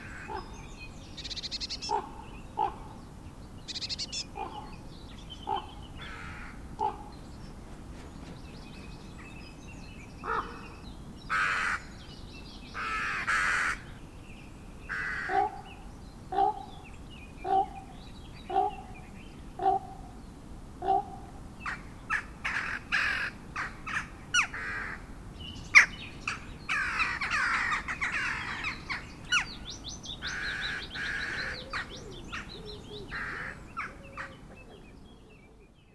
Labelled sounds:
Northern Raven (Corvus corax)
- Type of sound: call